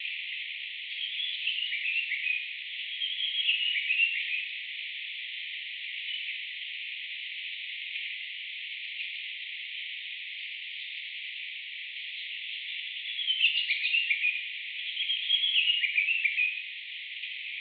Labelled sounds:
Malagasy Paradise Flycatcher (Terpsiphone mutata)
- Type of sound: song
- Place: Moramanga, Toamasina, Madagascar
- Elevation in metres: 1000
- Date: 2015-11-12 12:00